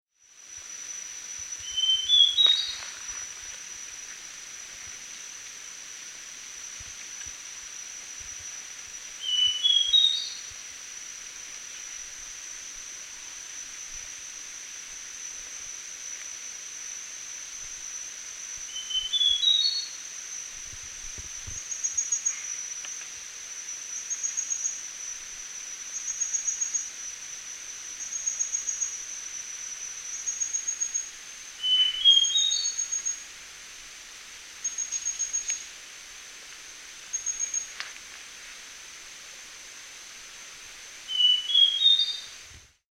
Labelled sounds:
Northern Chestnut-tailed Antbird (Sciaphylax castanea)
- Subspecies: centunculorum